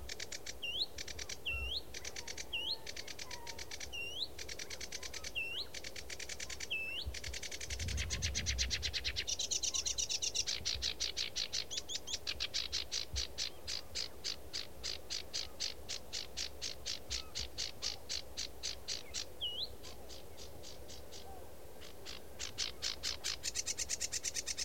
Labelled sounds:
Sedge Warbler (Acrocephalus schoenobaenus)
- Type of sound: song